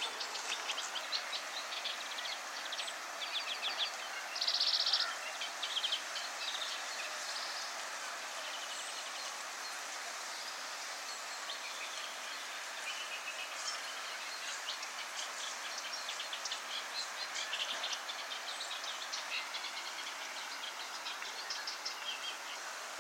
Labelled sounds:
Eurasian Reed Warbler (Acrocephalus scirpaceus)
- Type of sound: song